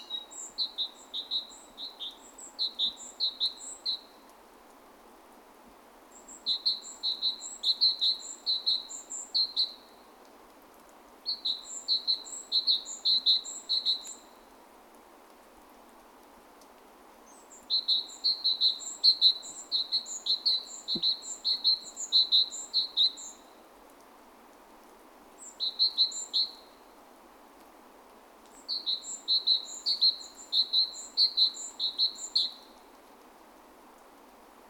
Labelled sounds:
Great Tit (Parus major)
- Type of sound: song